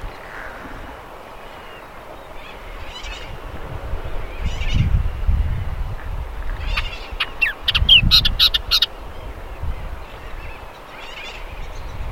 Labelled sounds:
Millerbird (Acrocephalus familiaris)
- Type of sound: song